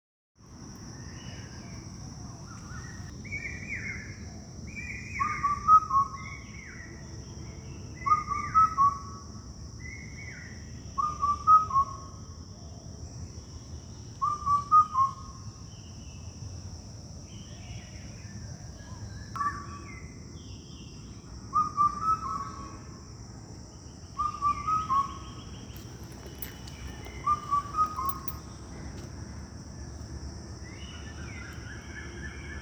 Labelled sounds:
Indian Cuckoo (Cuculus micropterus)
- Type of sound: call
- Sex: male
- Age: adult
- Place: Chouddopai, Matihar Thana (near Rajshahi), Rajshahi District, Rajshahi Division, Bangladesh
- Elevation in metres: 20
- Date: 2021-06-09 11:00